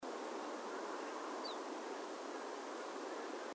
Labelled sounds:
Ortolan Bunting (Emberiza hortulana)
- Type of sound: call, flight call
- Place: Zweefvliegveld Maldens Vlak, Heumen, Gelderland, Netherlands
- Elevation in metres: 30
- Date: 2020-08-28 22:55